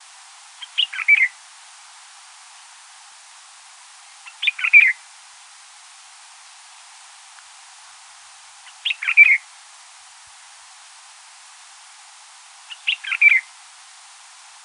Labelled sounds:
African Red-eyed Bulbul (Pycnonotus nigricans)
- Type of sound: song
- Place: Kuruman, Kalahari District Council, Northern Cape, South Africa
- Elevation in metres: 1400
- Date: 2014-05-21 07:00